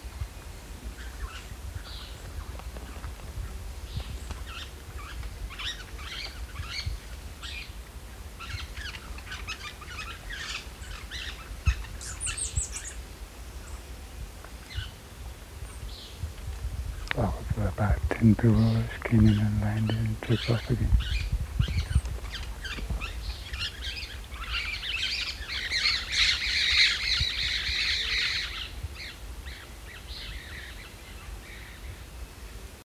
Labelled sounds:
Santa Marta Parakeet (Pyrrhura viridicata)
- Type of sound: call